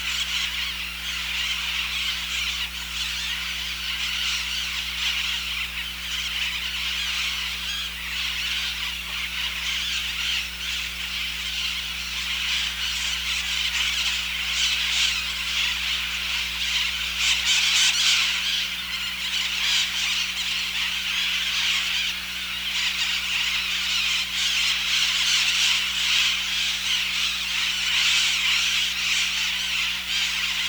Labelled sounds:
Blue-crowned Parakeet (Thectocercus acuticaudatus)
- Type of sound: flight call